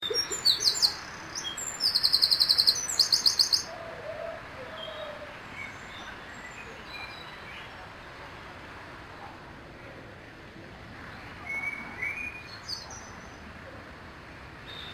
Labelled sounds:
Eurasian Wren (Troglodytes troglodytes)
- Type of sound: song
- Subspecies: troglodytes
- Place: Amsterdam, Amsterdam, Noord-Holland, Netherlands
- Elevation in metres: 0
- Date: 2018-05-26 16:00
- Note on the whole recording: A bird calling from undergrowth next to a lake